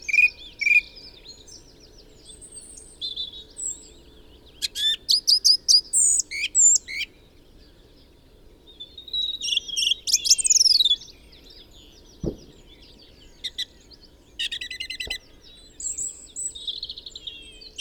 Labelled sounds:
Song Thrush (Turdus philomelos)
- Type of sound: song